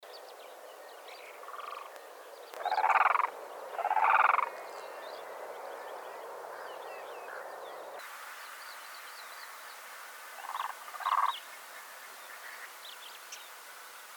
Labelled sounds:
Blue Crane (Grus paradisea)
- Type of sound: call
- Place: Stompneus Bay Rd, West Coast DC, Western Cape, South Africa
- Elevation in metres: 10
- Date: 2019-10-21 07:03